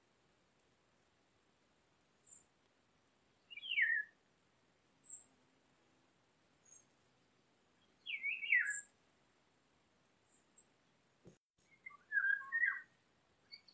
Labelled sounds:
Eurasian Golden Oriole (Oriolus oriolus)